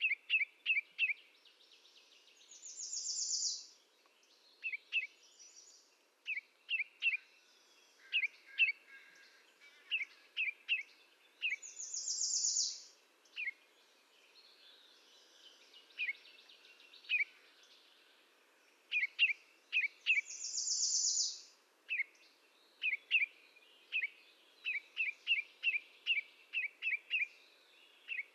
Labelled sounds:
Ruby-crowned Kinglet (Corthylio calendula)
- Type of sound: song